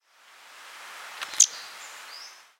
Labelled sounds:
Kamchatka Leaf Warbler (Phylloscopus examinandus)
- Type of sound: call
- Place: Koh Mun Nai, Amphoe Klaeng, Rayong Province, Thailand
- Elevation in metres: 30
- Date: 2015-05-16 12:00